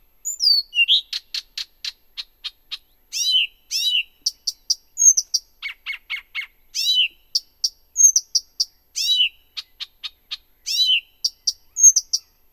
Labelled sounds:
Blyth's Reed Warbler (Acrocephalus dumetorum)
- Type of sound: song